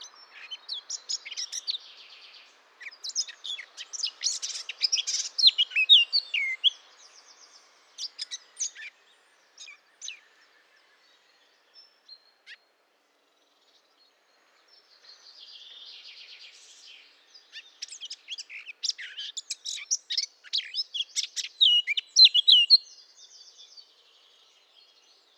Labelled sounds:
Eurasian Blackcap (Sylvia atricapilla)